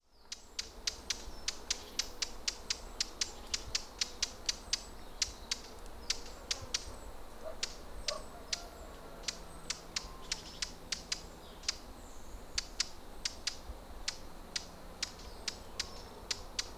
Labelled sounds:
Eurasian Blackcap (Sylvia atricapilla)
- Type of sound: call
- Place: Ribeira de Pena e Santo Aleixo de Além-Tâmega (near Ribeira de Pena), Ribeira de Pena, Vila Real District, Portugal
- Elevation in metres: 240
- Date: 2023-09-12 12:05